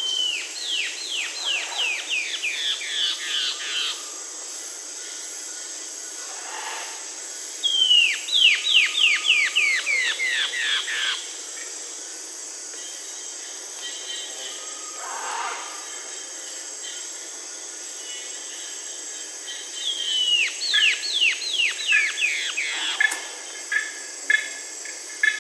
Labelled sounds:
White-breasted Antbird (Rhegmatorhina hoffmannsi)
- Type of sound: song